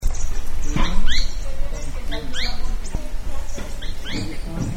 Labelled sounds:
Azara's Spinetail (Synallaxis azarae)
- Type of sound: call
- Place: Rogitama (Reserva Principe de Arcabuco), Colombia
- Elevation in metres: 2200
- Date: 2008-10-31 03:15